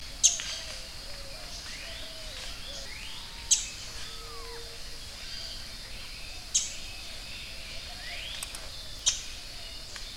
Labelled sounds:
Wilson's Warbler (Cardellina pusilla)
- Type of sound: call
- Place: Singayta, San Blas, Nayarit, Mexico
- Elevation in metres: 50
- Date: 2002-03-31 08:00
- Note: ID certainty 100%. (Archiv. tape 144 side B track 35 seq. A)